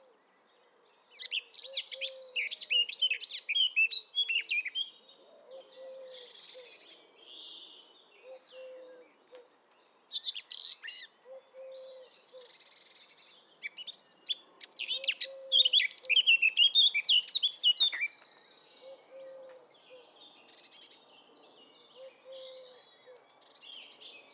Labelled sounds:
Eurasian Blackcap (Sylvia atricapilla)
- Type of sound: song
- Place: Basildon District (near Billericay), Essex, England, United Kingdom
- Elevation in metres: 70
- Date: 2019-04-15 06:30